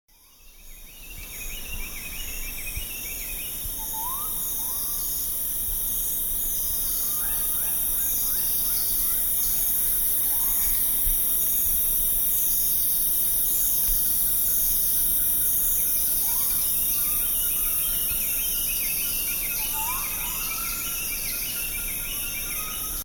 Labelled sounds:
Grey Longbill (Macrosphenus concolor)
- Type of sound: song
- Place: American University of Central Africa (AUCA), Equatorial Guinea
- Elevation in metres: 650
- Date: 2016-01-08 09:00